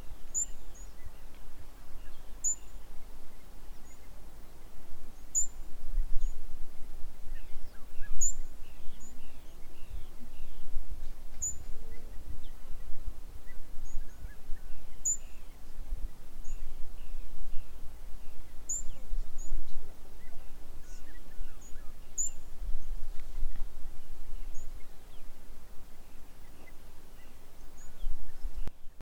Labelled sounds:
Buffy Helmetcrest (Oxypogon stuebelii)
- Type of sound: call